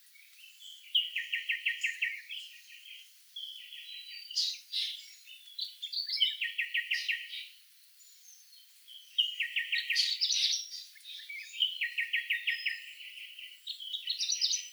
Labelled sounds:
Grey-crowned Warbler (Phylloscopus tephrocephalus)
- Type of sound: song